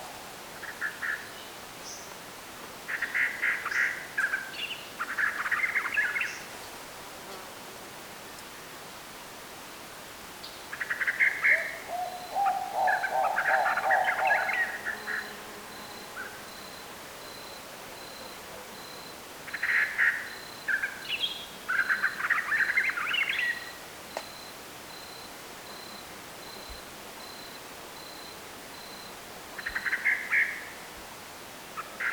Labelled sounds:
Little Greenbul (Eurillas virens)